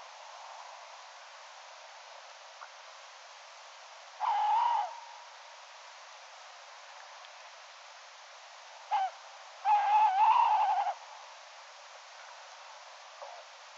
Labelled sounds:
Tawny Owl (Strix aluco)
- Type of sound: call